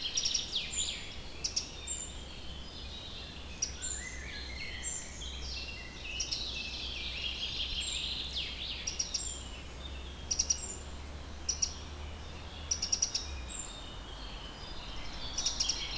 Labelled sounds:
Eurasian Wren (Troglodytes troglodytes)
- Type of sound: alarm call, call
- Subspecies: troglodytes
- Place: Királyréti Educational Trail (near Szokolya), Vác District, Pest County, Hungary
- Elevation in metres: 260
- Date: 2013-06-15 11:00